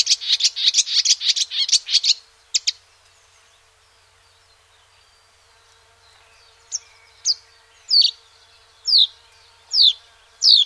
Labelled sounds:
Marsh Warbler (Acrocephalus palustris)
- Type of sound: song